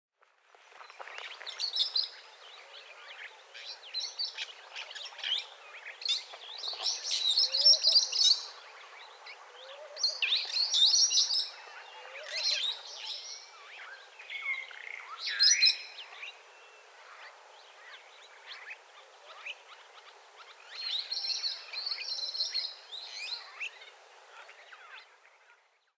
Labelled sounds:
Meyer's Parrot (Poicephalus meyeri)
- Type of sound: call
- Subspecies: saturatus
- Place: Kachemkot River, West Pokot County, Kenya
- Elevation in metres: 1400
- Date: 2018-11-09 07:00